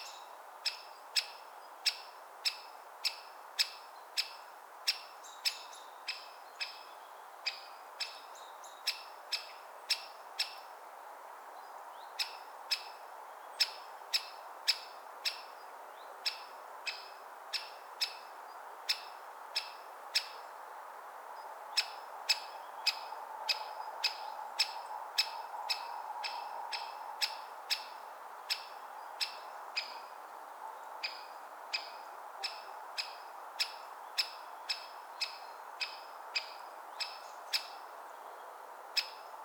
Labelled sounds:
Great Spotted Woodpecker (Dendrocopos major)
- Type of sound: call